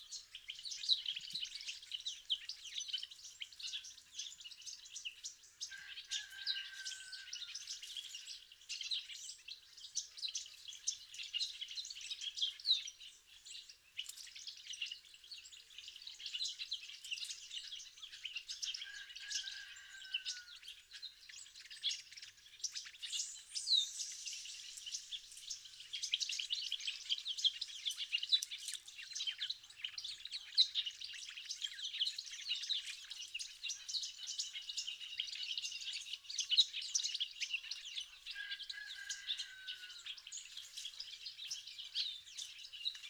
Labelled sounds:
Elegant Euphonia (Chlorophonia elegantissima)
- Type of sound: song